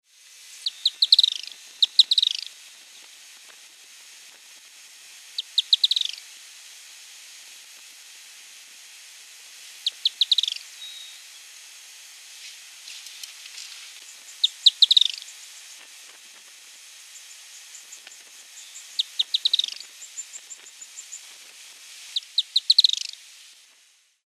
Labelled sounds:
Firewood-gatherer (Anumbius annumbi)
- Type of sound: song
- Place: Ceibas, Entre Rios, Argentina
- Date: 2000-12-18